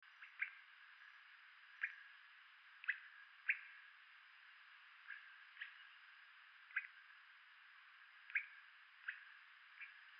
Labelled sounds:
Swainson's Thrush (Catharus ustulatus)
- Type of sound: call
- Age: adult
- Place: Refugio Volcanes, Samaipata, Florida, Santa Cruz Department, Bolivia
- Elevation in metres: 1000
- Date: 2021-11-24 08:24
- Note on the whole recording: at least two birds interacting and chasing 1-3 m up in forest understory; wintering birds; swaiinsoni group